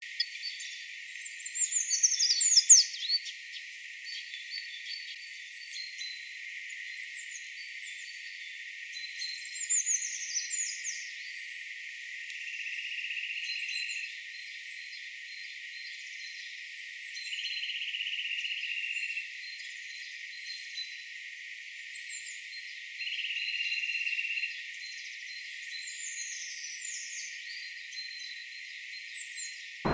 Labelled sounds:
Eurasian Treecreeper (Certhia familiaris)
- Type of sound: call, song
- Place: Cheboksary, gorod Cheboksary, Республика Чувашская - Чувашия, Russian Federation
- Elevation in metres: 190
- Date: 2014-03-14 12:30